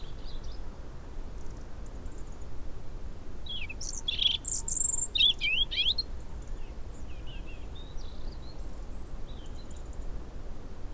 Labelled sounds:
European Robin (Erithacus rubecula)
- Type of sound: call, song
- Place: Inishbofin, Co. Galway, Ireland
- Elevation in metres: 20
- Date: 2021-08-27 05:00